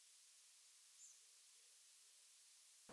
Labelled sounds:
Hawfinch (Coccothraustes coccothraustes)
- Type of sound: nocturnal flight call
- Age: adult
- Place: Ireland, Cork, County Cork
- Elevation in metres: 160
- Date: 2020-05-09 02:00